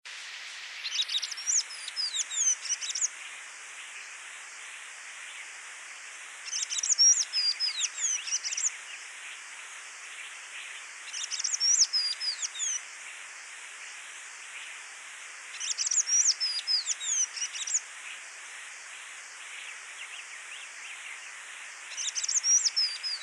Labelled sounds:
Golden-chevroned Tanager (Thraupis ornata)
- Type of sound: dawn song
- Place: Parque Nacional da Serra da Bocaina, São José do Barreiro, São Paulo, Brazil
- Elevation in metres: 1520
- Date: 1998-01-23 5:15
- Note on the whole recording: DCB 213-8